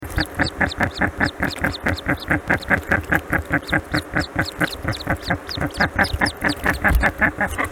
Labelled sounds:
Scaly-sided Merganser (Mergus squamatus)
- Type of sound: song
- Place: Bishui National Nature Reserve area (2), Heilongjiang, China
- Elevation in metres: 300
- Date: 2011-06-01 10:00